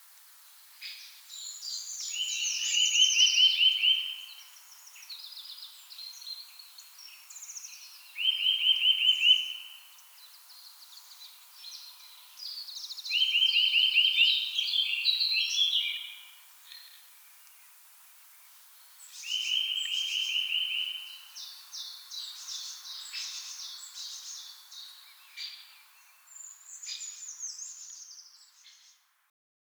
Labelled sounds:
Eurasian Nuthatch (Sitta europaea)
- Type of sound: song